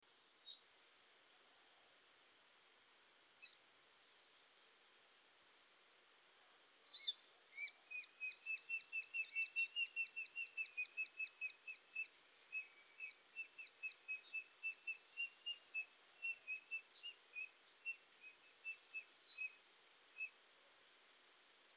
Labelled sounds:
Pied Falconet (Microhierax melanoleucos)
- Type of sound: call, song
- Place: Xiaoqi, Wuyuan, Shangrao, Jiangxi, China
- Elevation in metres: 170
- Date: 2023-07-01 06:27